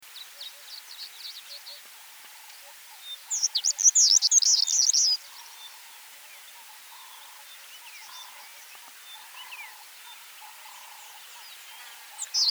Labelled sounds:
Foxy Lark (Calendulauda alopex)
- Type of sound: high flight display
- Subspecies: intercedens
- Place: Lark Plains, nr Engikiret, Monduli, Arusha Region, Tanzania
- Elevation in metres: 1400
- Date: 2017-11-12 06:43
- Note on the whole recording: Over Acacia at edge of Lark Plains